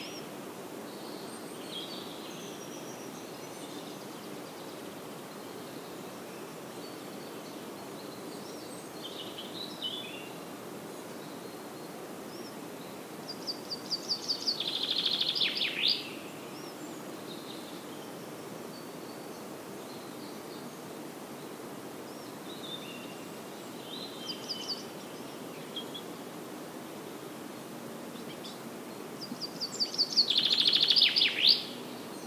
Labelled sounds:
Common Chaffinch (Fringilla coelebs)
- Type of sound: song